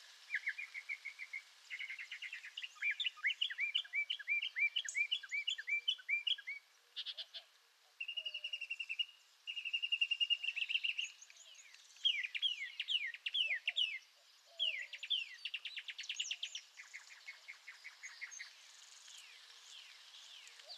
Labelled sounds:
Curve-billed Thrasher (Toxostoma curvirostre)